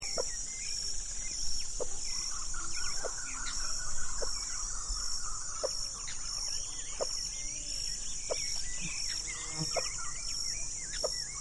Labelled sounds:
Common Gallinule (Gallinula galeata)
- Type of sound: call
- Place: Reserva Ecológica de Guapi Açu (REGUA), RJ, Brazil
- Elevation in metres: 30
- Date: 2011-11-14 17:53
- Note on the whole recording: Steady succession of "boop" calls, from a bird in the water in the wetland. Recorded from the footpath near the wetland ponds